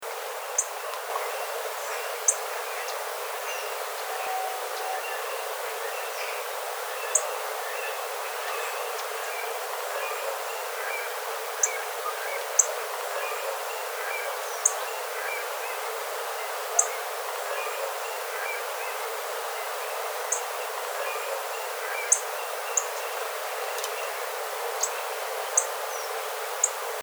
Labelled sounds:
Little Bunting (Emberiza pusilla)
- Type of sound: call
- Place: UB Ponds (sewage works) Ulaanbaatar, Mongolia
- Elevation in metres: 1300
- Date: 2013-05-14 17:00